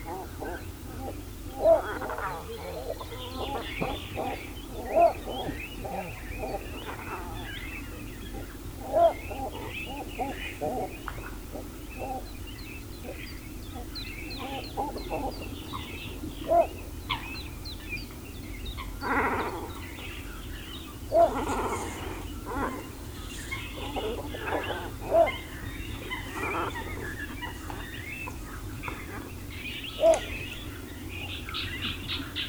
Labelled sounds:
Little Bittern (Ixobrychus minutus)
- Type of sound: song